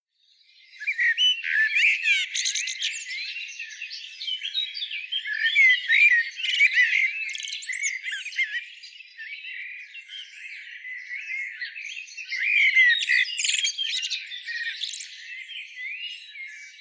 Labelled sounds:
Common Blackbird (Turdus merula)
- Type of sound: song
- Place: Essen-Werden, Ruhrgebiet, Nordrhein-Westfalen, Germany
- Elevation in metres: 100
- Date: 2016-06-05 04:49